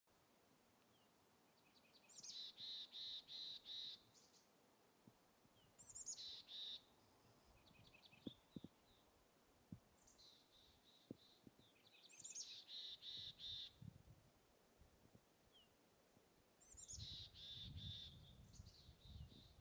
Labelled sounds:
Mountain Chickadee (Poecile gambeli)
- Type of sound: call
- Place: Incinerator Ridge, Pima County, Arizona, United States
- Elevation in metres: 2400
- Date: 2016-02-24 15:30